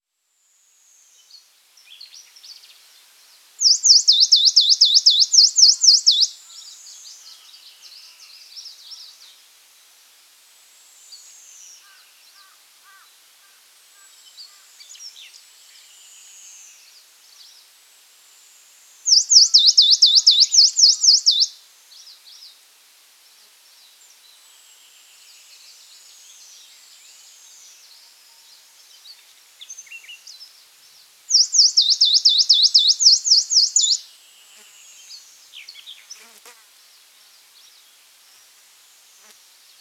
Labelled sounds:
Claudia's Leaf Warbler (Phylloscopus claudiae)
- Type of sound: song
- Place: 东灵山, Beijing, China
- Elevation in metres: 2010
- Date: 2023-05-28 12:16
- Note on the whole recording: not especially typical song for the species, calling on bare branches overhead